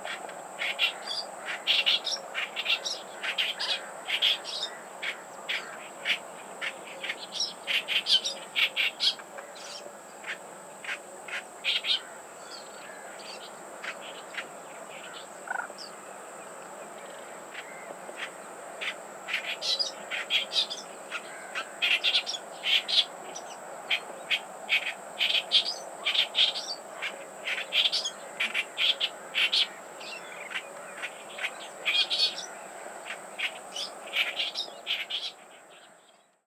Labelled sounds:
Clamorous Reed Warbler (Acrocephalus stentoreus)
- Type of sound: song